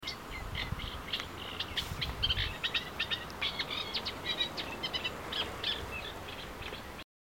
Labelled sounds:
Eurasian Reed Warbler (Acrocephalus scirpaceus)
- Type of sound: song
- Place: Brugge, West-Vlaanderen, Vlaanderen, Belgium
- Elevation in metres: 0
- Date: 2015-09-13 14:30
- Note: Identity unknown